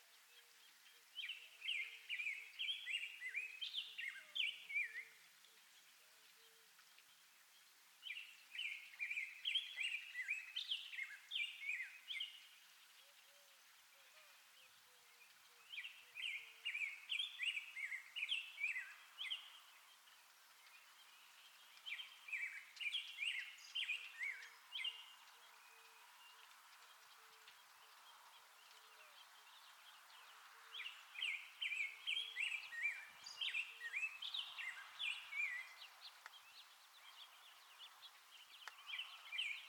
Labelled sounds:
Black-headed Grosbeak (Pheucticus melanocephalus)
- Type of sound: song